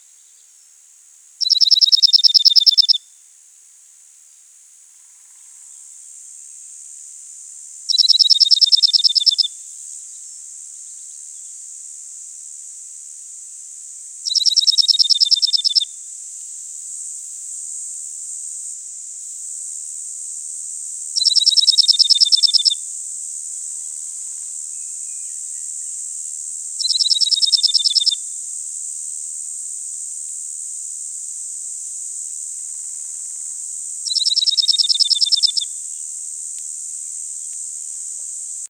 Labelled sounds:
Dark-eyed Junco (Junco hyemalis)
- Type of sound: song